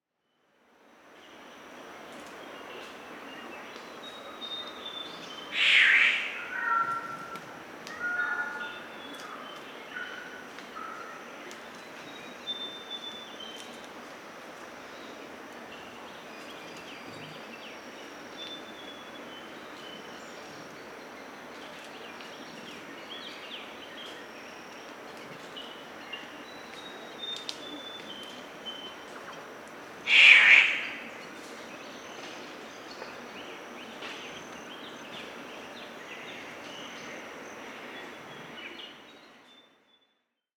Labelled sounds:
Victoria's Riflebird (Ptiloris victoriae)
- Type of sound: song
- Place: Twin Bridges (near Rossville), Cook Shire, Queensland, Australia
- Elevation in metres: 200
- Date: 2018-09-05 09:00